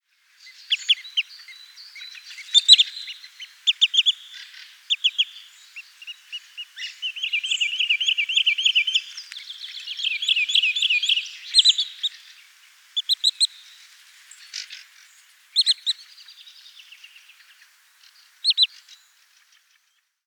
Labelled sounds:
Wood Sandpiper (Tringa glareola)
- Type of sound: flight call, song
- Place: Järpen, Åre Municipality, Jämtlands län, Sweden
- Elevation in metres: 320
- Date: 2015-05-17 16:30